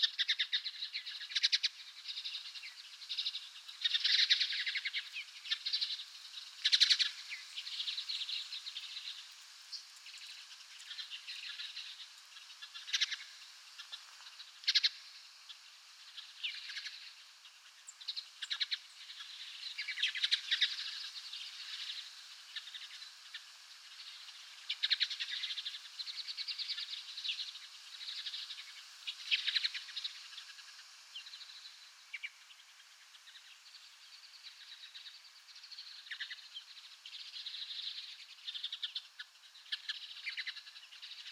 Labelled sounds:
Western Bluebird (Sialia mexicana)
- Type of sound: call